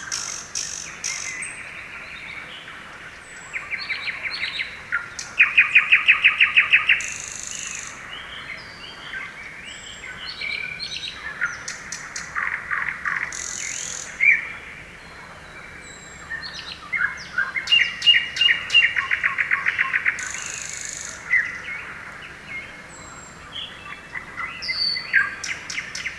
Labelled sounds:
Thrush Nightingale (Luscinia luscinia)
- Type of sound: song